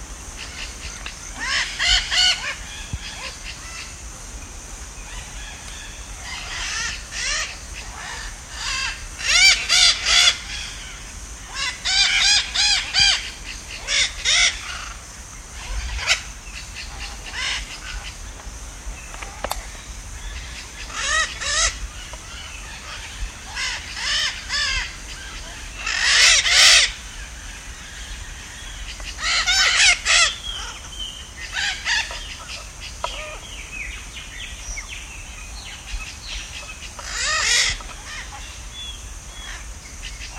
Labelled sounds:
Red-shouldered Macaw (Diopsittaca nobilis)
- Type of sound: call